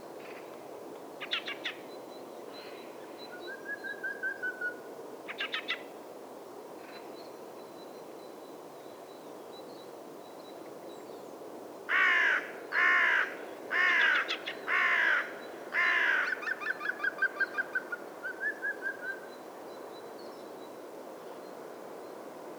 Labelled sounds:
European Green Woodpecker (Picus viridis)
- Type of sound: song